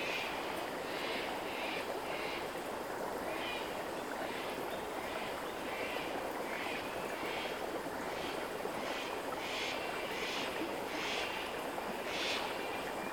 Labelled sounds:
Sulphur-crested Cockatoo (Cacatua galerita)
- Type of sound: call